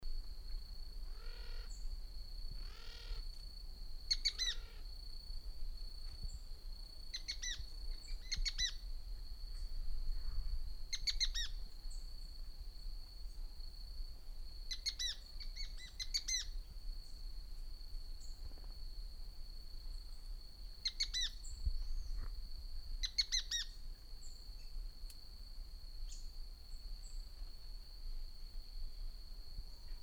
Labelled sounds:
Rusty-headed Spinetail (Synallaxis fuscorufa)
- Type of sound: song
- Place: Cebolletas, Sierra Nevada de Santa Marta, Ciénaga, Magdalena, Colombia
- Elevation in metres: 2235
- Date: 2015-12-14 16:00